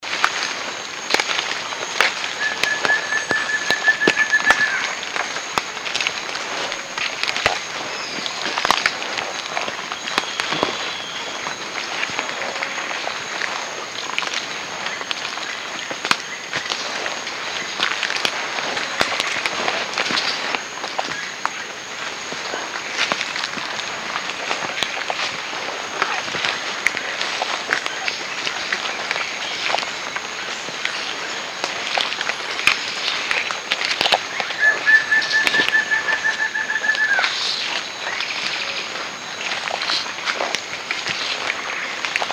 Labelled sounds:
Plain-winged Antshrike (Thamnophilus schistaceus)
- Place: Muyuna Lodge, Loreto, Peru
- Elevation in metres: 90
- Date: 2014-09-29 09:30